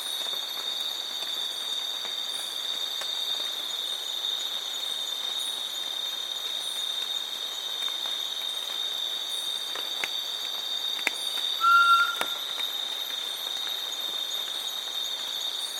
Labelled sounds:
Sulawesi Scops Owl (Otus manadensis)
- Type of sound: call